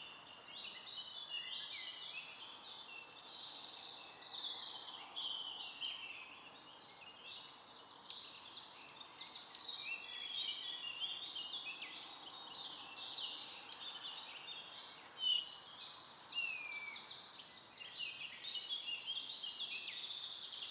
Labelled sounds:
Collared Flycatcher (Ficedula albicollis)